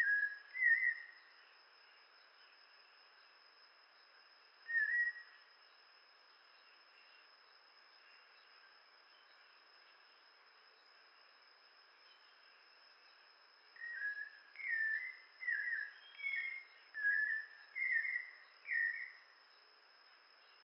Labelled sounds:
White-necked Thrush (Turdus albicollis)
- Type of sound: song